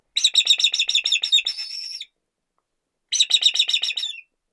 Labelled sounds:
Kerguelen Petrel (Aphrodroma brevirostris)
- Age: adult
- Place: Ile Haute, France
- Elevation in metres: 10
- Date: 2020-11-29 17:00
- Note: probable adulte nicheur